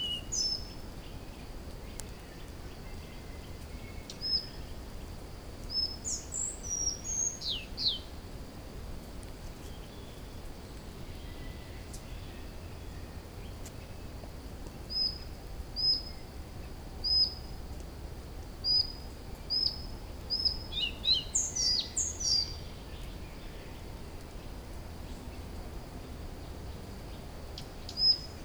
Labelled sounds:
Collared Flycatcher (Ficedula albicollis)